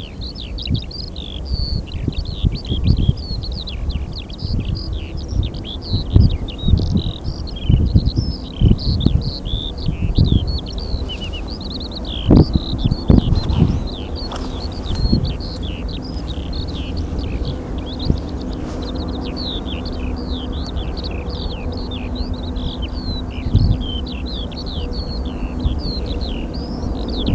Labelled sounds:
Eurasian Skylark (Alauda arvensis)
- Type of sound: song